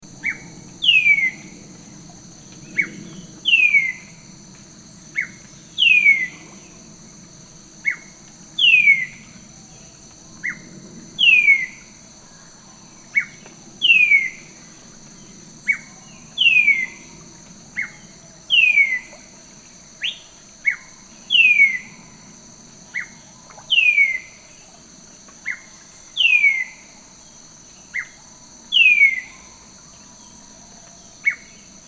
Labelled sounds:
Horsfield's Babbler (Malacocincla sepiaria)
- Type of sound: song
- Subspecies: tardinata
- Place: Johor, Panti Forest Reserve, Bunker Trail, cKm5, Malaysia
- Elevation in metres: 50
- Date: 2012-12-08 08:33
- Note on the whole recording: Same bird as XC214480, XC214481, XC214486